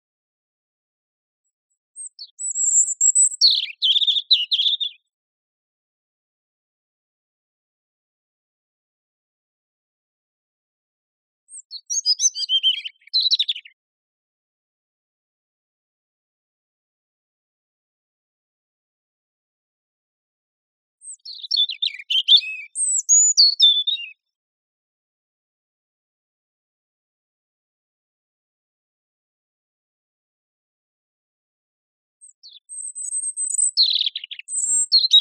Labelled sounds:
European Robin (Erithacus rubecula)
- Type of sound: song